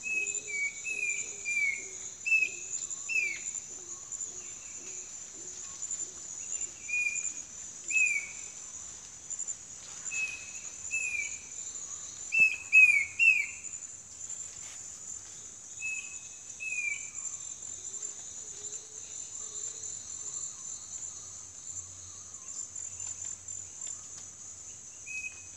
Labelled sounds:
Chestnut-backed Antbird (Poliocrania exsul)
- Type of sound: call
- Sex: female, male
- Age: juvenile
- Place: Pipeline Road, Panama
- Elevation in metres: 70
- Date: 2014-01-16 14:30
- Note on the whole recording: family unit foraging